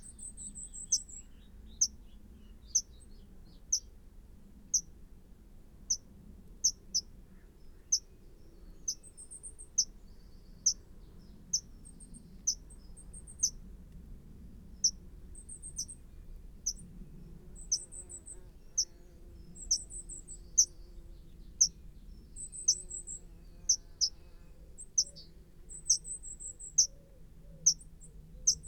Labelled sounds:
Yellowhammer (Emberiza citrinella)
- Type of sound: call